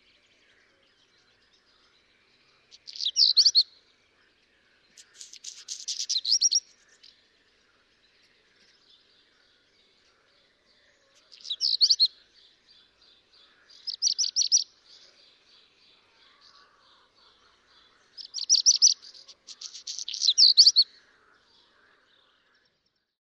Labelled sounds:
Black Redstart (Phoenicurus ochruros)
- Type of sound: song